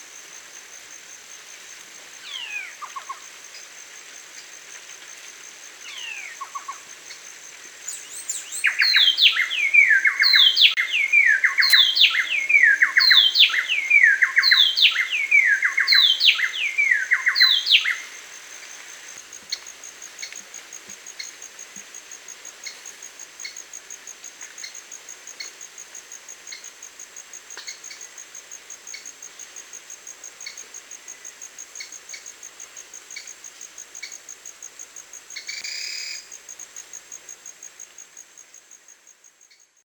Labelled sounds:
Snethlage's Tody-Tyrant (Hemitriccus minor)